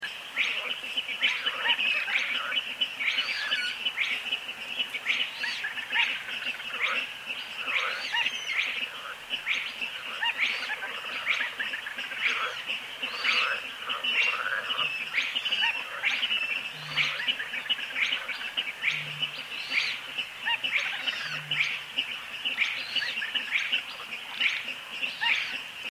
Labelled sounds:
Little Crake (Zapornia parva)
- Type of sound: call
- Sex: female
- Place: Großer Rosin/Kützerhof, Demmin, Mecklenburg-Vorpommern., Germany
- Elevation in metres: 11
- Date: 2009-06-06 00:14
- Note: Two females are calling parallel. Corresponding calls?